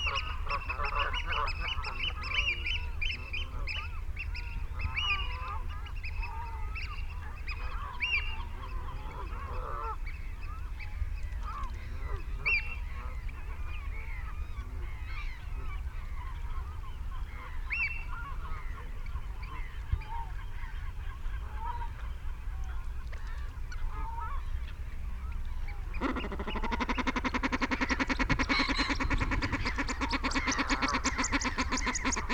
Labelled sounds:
Pied Avocet (Recurvirostra avosetta)
- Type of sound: call